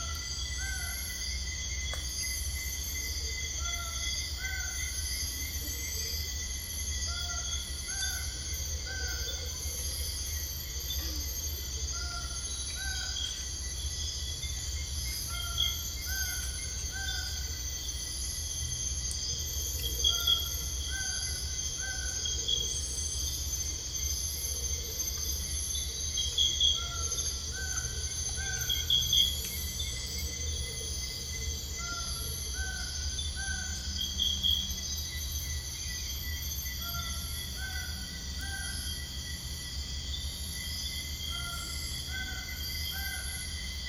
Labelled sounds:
Lined Forest Falcon (Micrastur gilvicollis)
- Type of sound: song